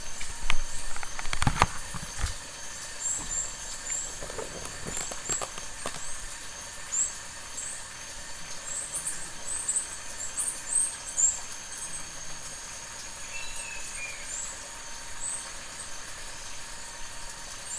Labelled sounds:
Visayan Rhabdornis (Rhabdornis rabori)
- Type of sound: masl approx call
- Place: Sibaliw Research Station Panay, Philippines
- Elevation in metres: 800
- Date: 2018-04-24 10:00